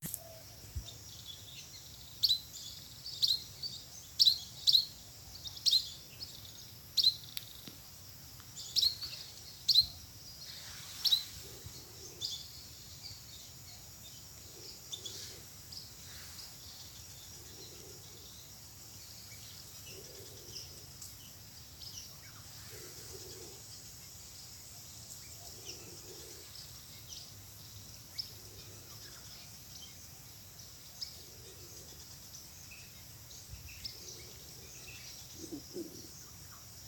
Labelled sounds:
Crimson Finch (Neochmia phaeton)
- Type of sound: call, song
- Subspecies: phaeton
- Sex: male
- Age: adult
- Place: Muirhead, City of Darwin, Northern Territory, Australia
- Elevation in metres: 20
- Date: 2021-12-08 18:06